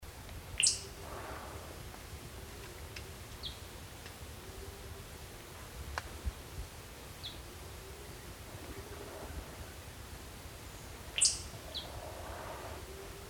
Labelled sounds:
Lesser Melampitta (Melampitta lugubris)
- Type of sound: call
- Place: Tari Gap, between Tari and Mendi, Southern Highlands, Papua New Guinea
- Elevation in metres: 2760
- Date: 2006-12-25 10:15
- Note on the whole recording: Seen well. Tape ref. B 352-365